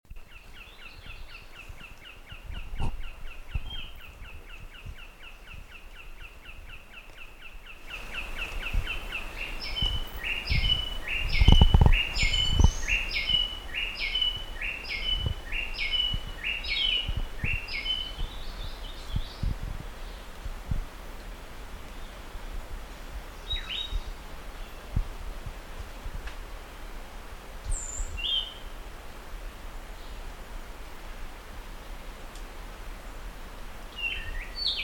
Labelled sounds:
Pale-eyed Thrush (Turdus leucops)